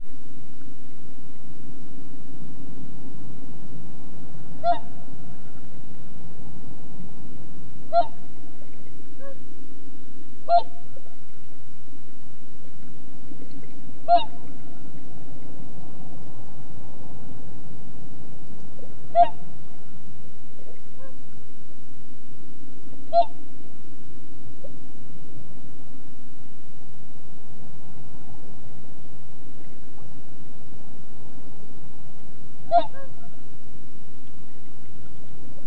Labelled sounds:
Whooper Swan (Cygnus cygnus)
- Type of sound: call
- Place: Tacumshane, Wexford, County Wexford, Ireland
- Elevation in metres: 0
- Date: 2022-01-25 01:07